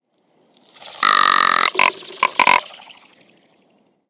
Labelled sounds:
Rock Ptarmigan (Lagopus muta)
- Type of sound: song
- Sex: male
- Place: Stekenjokk, Lappland, Sweden
- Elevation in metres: 800
- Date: 2020-06-11 04:00